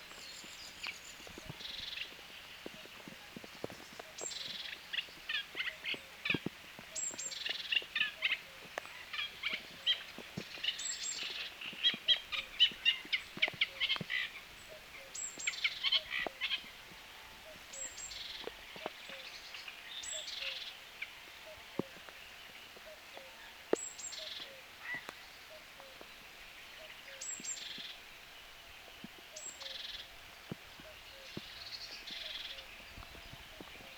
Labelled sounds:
Eurasian Reed Warbler (Acrocephalus scirpaceus)
- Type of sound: song